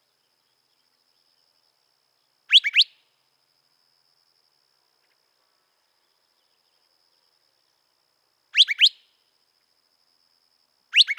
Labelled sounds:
Curve-billed Thrasher (Toxostoma curvirostre)
- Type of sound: call